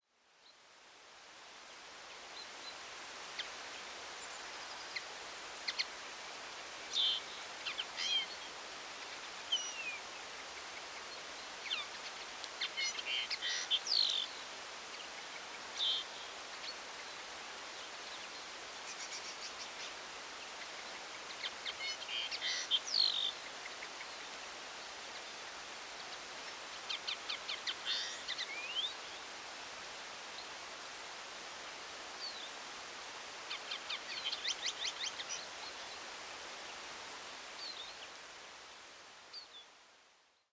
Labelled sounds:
Common Linnet (Linaria cannabina)
- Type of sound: song
- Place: Valle del Guadiato (near Villaviciosa de Córdoba), Córdoba, Andalucía, Spain
- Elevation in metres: 320
- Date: 2023-12-20